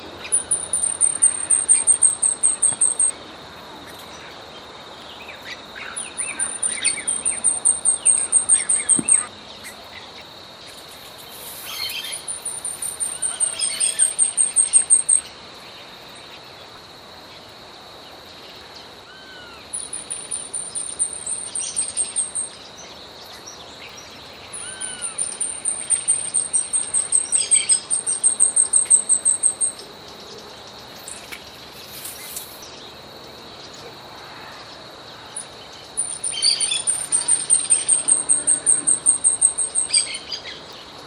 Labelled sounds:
Gilded Sapphire (Hylocharis chrysura)
- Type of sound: song
- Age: adult
- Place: Setor Samambaia, mata seca, perto da UFG-Agronomia, Goiânia-Goiás, Brazil
- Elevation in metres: 750
- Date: 2020-05-29 8:48